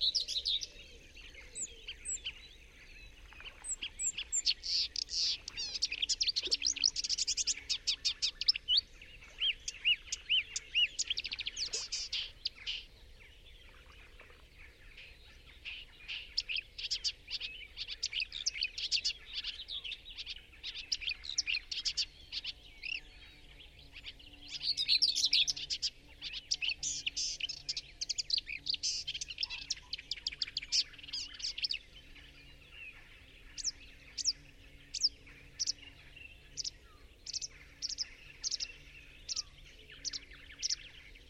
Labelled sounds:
Marsh Warbler (Acrocephalus palustris)
- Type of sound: song